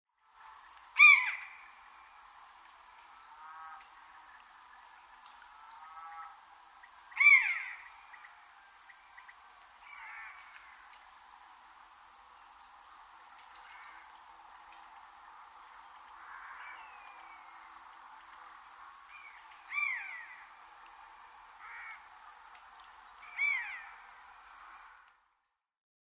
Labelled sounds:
Common Buzzard (Buteo buteo)
- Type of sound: alarm call, flight call
- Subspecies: buteo
- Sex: male
- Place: Kiskunhalas, Kiskunhalas District, Bács-Kiskun, Hungary
- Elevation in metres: 130
- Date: 2020-08-12 08:30